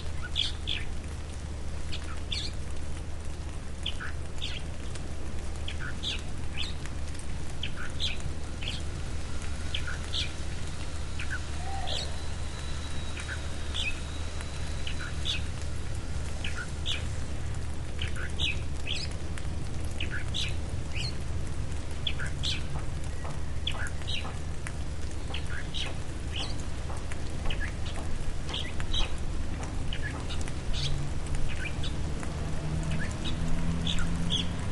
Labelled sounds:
San Cristobal Mockingbird (Mimus melanotis)
- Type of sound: song